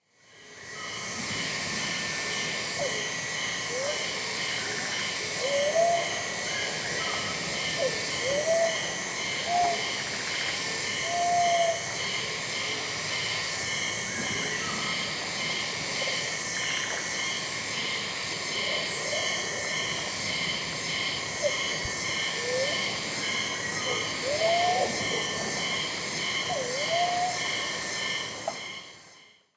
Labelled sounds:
Grey-cheeked Green Pigeon (Treron griseicauda)
- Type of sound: song
- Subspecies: griseicauda
- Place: Sulawesi: Tangkoko lowlands, Indonesia
- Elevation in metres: 30
- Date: 2018-05-04 09:00